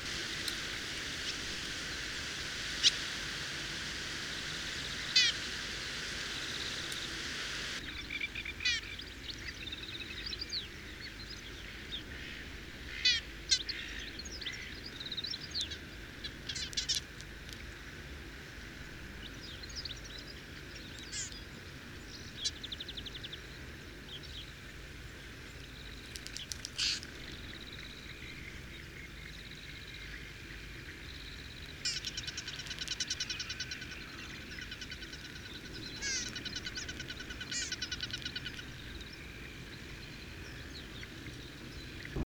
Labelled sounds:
White-fronted Chat (Epthianura albifrons)
- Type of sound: call